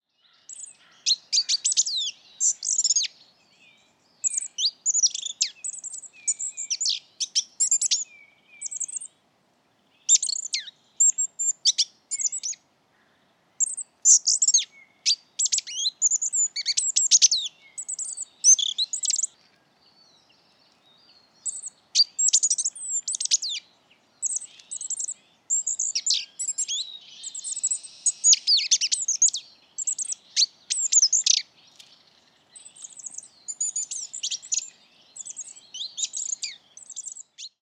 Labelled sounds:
Goldcrest (Regulus regulus)
- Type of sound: subsong
- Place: Bådahällan, Umeå Municipality, Västerbotten County, Sweden
- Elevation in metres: 0
- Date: 2023-04-15 09:30